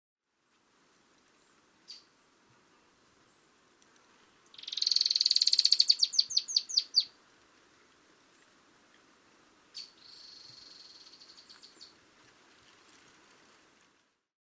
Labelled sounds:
Streaked Tuftedcheek (Pseudocolaptes boissonneautii)